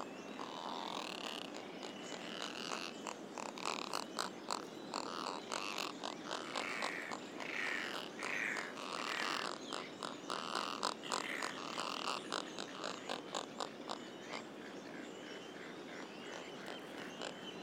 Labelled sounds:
Brown Noddy (Anous stolidus)
- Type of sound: call